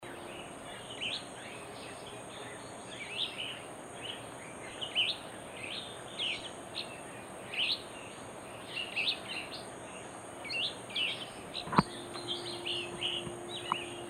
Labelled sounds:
Micronesian Myzomela (Myzomela rubratra)
- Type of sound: dawn song
- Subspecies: kobayashii
- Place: Ngarmeduu Bay Conservation Area, Koror, Palau
- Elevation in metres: 10
- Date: 2002-02-03 06:00